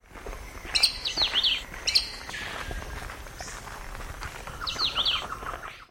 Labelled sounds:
Buff-cheeked Greenlet (Pachysylvia muscicapina)
- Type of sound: song
- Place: La Escalera, Bolívar, Venezuela
- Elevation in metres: 1400
- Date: 2015-02-10 00:00